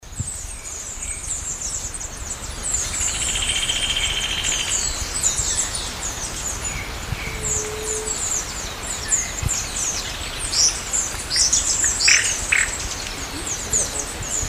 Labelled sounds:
Yellow-eared Woodpecker (Veniliornis maculifrons)
- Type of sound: call
- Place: Taquaril - Petrópolis - RJ, Brazil
- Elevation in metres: 1200
- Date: 2007-10-28 07:30